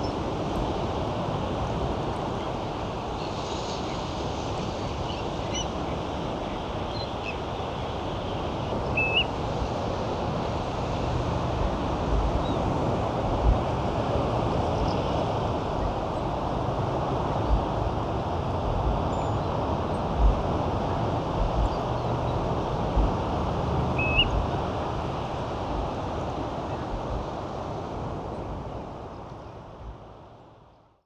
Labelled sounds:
Common Ringed Plover (Charadrius hiaticula)